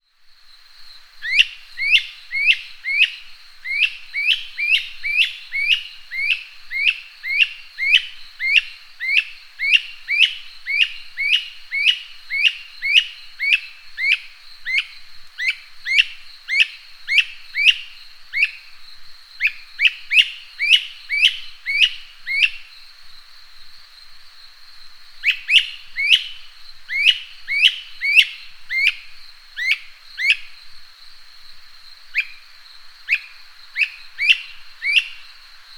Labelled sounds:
Great Crested Flycatcher (Myiarchus crinitus)
- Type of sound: call
- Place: Sewanee, Franklin County, Tennessee, United States
- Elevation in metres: 580
- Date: 2008-05-10 19:47
- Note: Calls while settling down to roost shortly after sunset, but sky still rather light; after playback